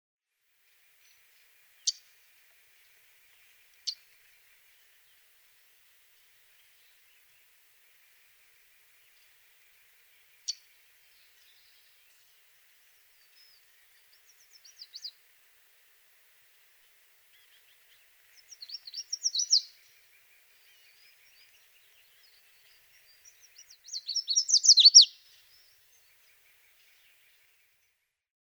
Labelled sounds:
Red-faced Warbler (Cardellina rubrifrons)
- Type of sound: call, song
- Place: Rustler Park/Barfoot Park Junction, Chiricahua Mtns, Arizona, United States
- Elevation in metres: 2600
- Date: 2013-04-22 10:24